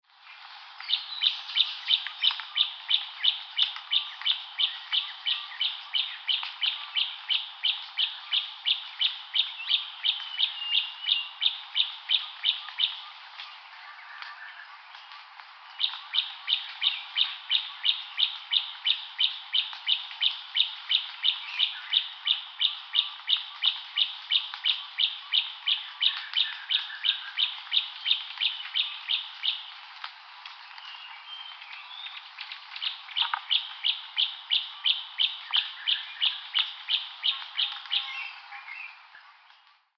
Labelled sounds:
Grey Apalis (Apalis cinerea)
- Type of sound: song
- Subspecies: cinerea
- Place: Bama Forest, Kikuyu, Kenya
- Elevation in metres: 2100
- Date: 2015-10-23 10:15